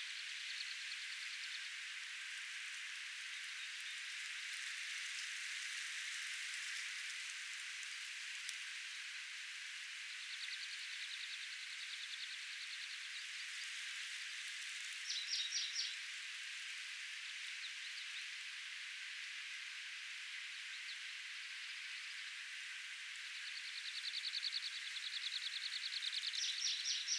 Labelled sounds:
Dusky Warbler (Phylloscopus fuscatus)
- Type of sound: song